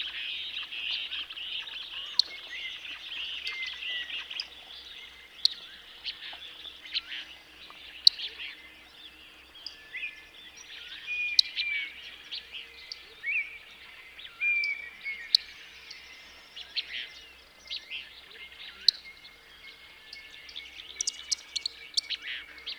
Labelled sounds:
Fork-tailed Flycatcher (Tyrannus savana)
- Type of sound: call